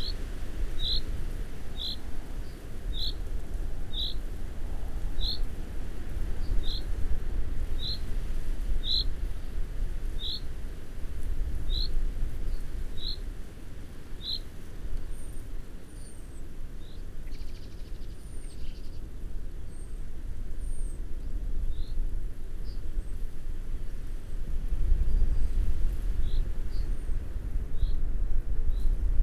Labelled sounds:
Common Chaffinch (Fringilla coelebs)
- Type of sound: call